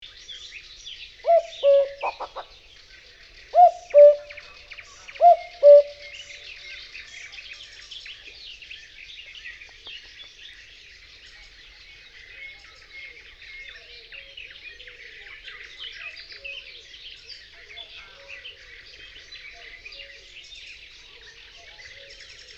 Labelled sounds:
Common Cuckoo (Cuculus canorus)
- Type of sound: song
- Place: Grystaviken, Enköping, Uppsala län, Sweden
- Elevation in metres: 0
- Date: 2023-05-21 04:01